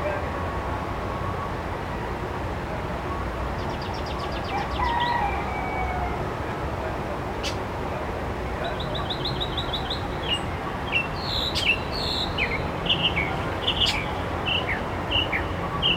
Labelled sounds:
Northern Mockingbird (Mimus polyglottos)
- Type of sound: song